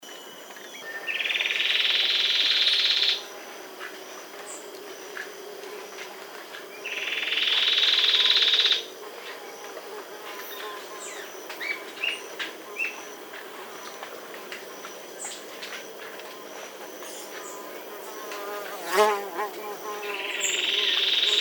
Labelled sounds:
Cherrie's Antwren (Myrmotherula cherriei)
- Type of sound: song
- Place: São Gabriel da Cachoeira, Amazonas, Brazil
- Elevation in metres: 70
- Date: 2004-08-06 07:46
- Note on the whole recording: Left bank of rio Negro. Campinarana. After playback